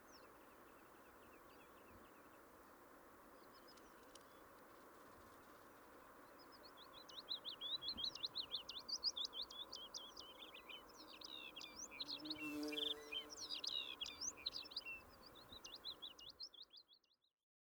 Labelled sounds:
Lapland Longspur (Calcarius lapponicus)
- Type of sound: song